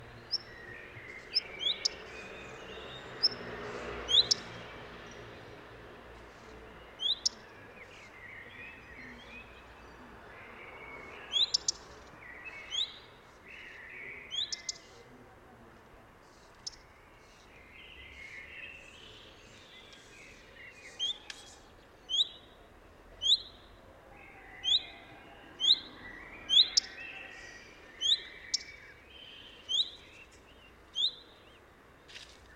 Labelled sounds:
Common Redstart (Phoenicurus phoenicurus)
- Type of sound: aberrant, call
- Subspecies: phoenicurus
- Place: Breisgau-Hochschwarzwald (near Freiburg im Breisgau), Freiburg, Baden-Württemberg, Germany
- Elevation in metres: 320
- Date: 2018-06-12 17:00